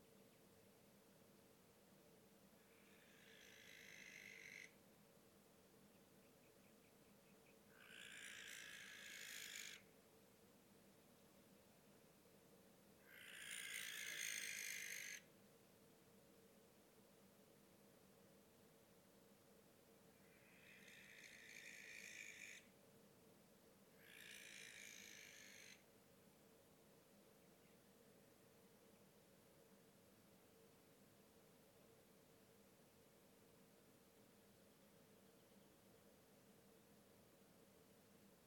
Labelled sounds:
Western Barn Owl (Tyto alba)
- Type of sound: song